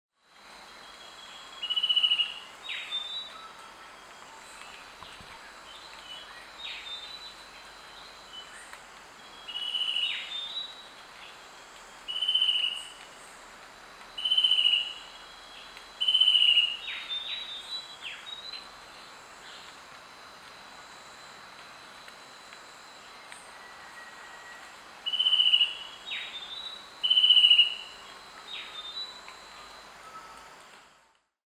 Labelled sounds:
Chestnut-breasted Cuckoo (Cacomantis castaneiventris)
- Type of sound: song
- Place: Dablin Creek, above Tabubil, Western Province, Papua New Guinea
- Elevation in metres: 800
- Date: 2013-02-09 06:45